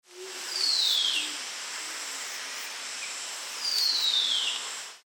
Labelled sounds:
Boyer's Cuckooshrike (Coracina boyeri)
- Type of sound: call
- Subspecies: boyeri
- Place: Nekiei, Wario River, East Sepik Province, Papua New Guinea
- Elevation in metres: 65
- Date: 2011-02-27 10:00
- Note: Calls may rise or fall in pitch. Tonally different from calls of similar structure given by symaptric cuckooshrikes (e.g. Grey-headed)